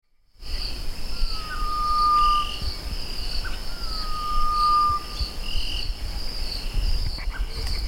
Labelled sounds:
Grey-headed Bushshrike (Malaconotus blanchoti)
- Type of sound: song
- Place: Itulu Hills Central, Tanzania
- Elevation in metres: 1370
- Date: 2011-01-28 07:30
- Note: This is a slightly atypical call, intonation pattern is different from usual. Bird was also sighted clearly